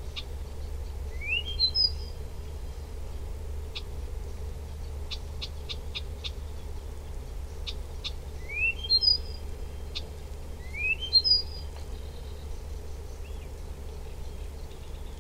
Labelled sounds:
Blyth's Reed Warbler (Acrocephalus dumetorum)